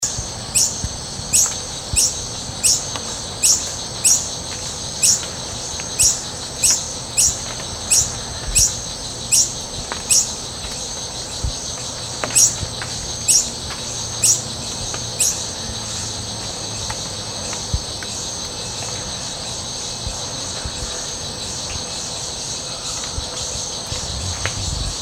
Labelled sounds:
Long-billed Hermit (Phaethornis longirostris)
- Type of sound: song
- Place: La Selva Biological Station, Sarapiqui, Heredia, Costa Rica
- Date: 2010-05-20 7:00